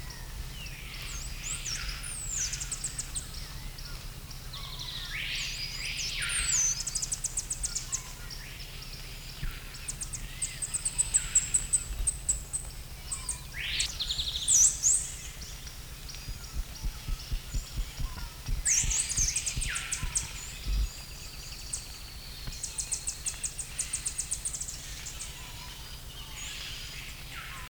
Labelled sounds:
Yellow-shouldered Grosbeak (Parkerthraustes humeralis)
- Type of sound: song